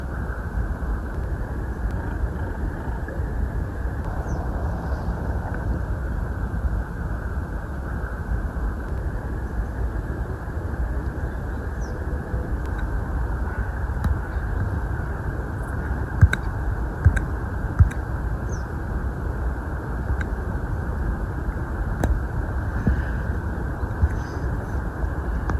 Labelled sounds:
Western Yellow Wagtail (Motacilla flava)
- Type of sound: call
- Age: juvenile
- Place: Great Britain (near Titchfield), Hampshire, England, United Kingdom
- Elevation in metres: 0
- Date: 2020-09-11 10:30
- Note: Calling; sat in tree with adult Yellow Wagtail